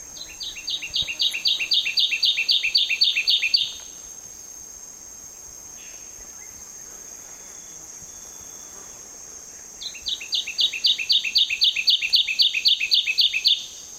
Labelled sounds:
Evergreen Forest Warbler (Bradypterus lopezi)
- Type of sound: song
- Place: Mubwindi trail, Ruhija, Bwindi Impenetrable Forest, Uganda
- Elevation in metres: 2200
- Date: 2013-02-17 14:00